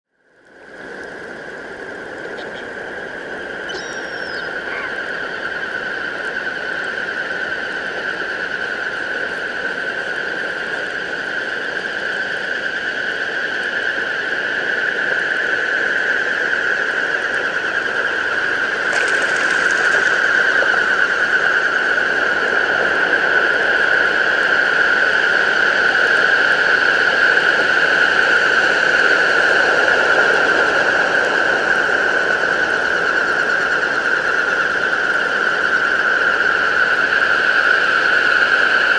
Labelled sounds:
Common Goldeneye (Bucephala clangula)
- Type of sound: flight call
- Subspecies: clangula
- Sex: female, male
- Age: adult
- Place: Gmina Serock (near Serock), Powiat legionowski, Mazowieckie, Poland
- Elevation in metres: 110
- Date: 2021-01-29 16:00
- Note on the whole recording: Flushed by quad flock of 2500 or more birds